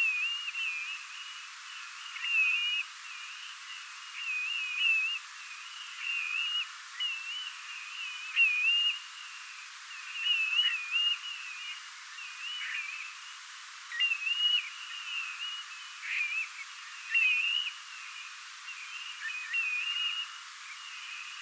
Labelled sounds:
Grey Plover (Pluvialis squatarola)
- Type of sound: nocturnal flight call